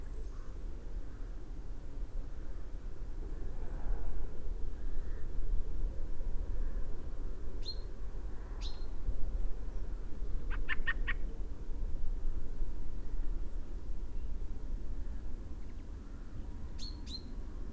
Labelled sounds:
Fieldfare (Turdus pilaris)
- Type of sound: call
- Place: Ryedale District (near Helperthorpe), North Yorkshire, England, United Kingdom
- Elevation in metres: 80
- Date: 2018-02-05 07:48